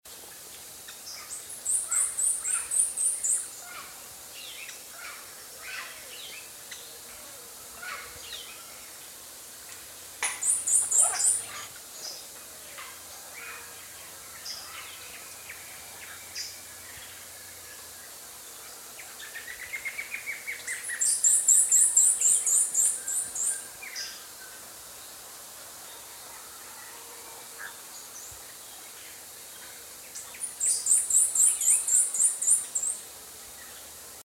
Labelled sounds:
Grey-headed Tanager (Eucometis penicillata)
- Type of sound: call
- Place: Rio Pixaim, Poconé, Mato Grosso, Brazil
- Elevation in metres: 120
- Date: 2007-07-09 7:30
- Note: DCB 580-17, after immitation